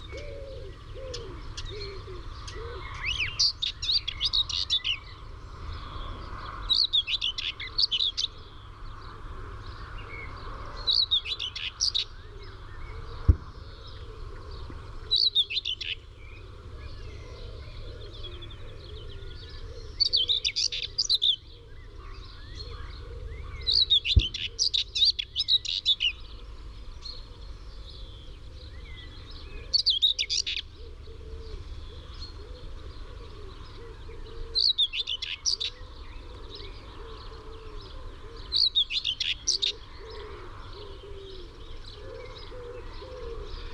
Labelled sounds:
Common Whitethroat (Curruca communis)
- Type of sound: song